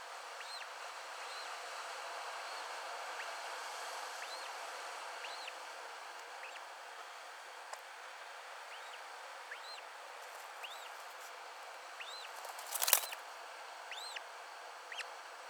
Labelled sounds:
Elliot's Storm Petrel (Oceanites gracilis)